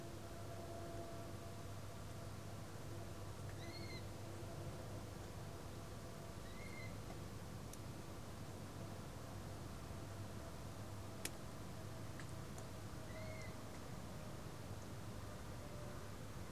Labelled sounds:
Little Grebe (Tachybaptus ruficollis)
- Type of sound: call, flight call, nocturnal flight call
- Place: Arrondissement de la Rochelle (near Saint-Xandre), Charente-Maritime, Nouvelle-Aquitaine, France
- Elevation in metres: 20
- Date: 2023-12-30 04:03